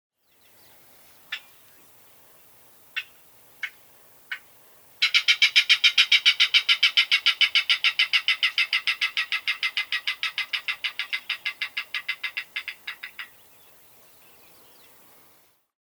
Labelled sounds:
Ridgway's Rail (Rallus obsoletus)
- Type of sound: call
- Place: Otay Lakes, San Diego Co., California, United States
- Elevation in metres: 140
- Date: 2021-03-14 07:07